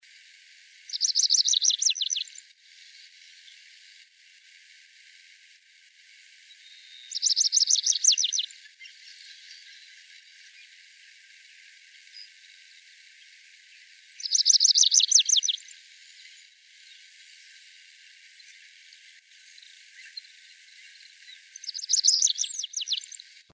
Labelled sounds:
Ochre-breasted Pipit (Anthus nattereri)
- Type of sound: song
- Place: Capão Alto, Santa Catarina, Brazil
- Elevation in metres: 1100
- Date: 2013-01-12 07:30
- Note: At Fazenda Pai João